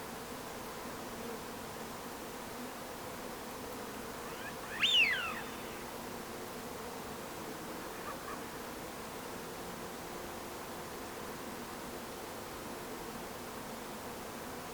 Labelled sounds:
Eurasian Wigeon (Mareca penelope)
- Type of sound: song